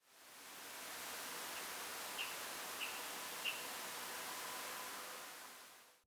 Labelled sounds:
Water Rail (Rallus aquaticus)
- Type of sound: flight call, nocturnal flight call
- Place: Tarnos, Landes, Nouvelle-Aquitaine, France
- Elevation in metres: 40
- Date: 2019-03-11 03:45
- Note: amplified